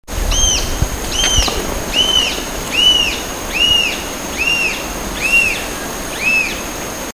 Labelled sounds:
Paradise Jacamar (Galbula dea)
- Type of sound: song?
- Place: Tafelberg, Walmsleysfall, Suriname
- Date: 2005-03-27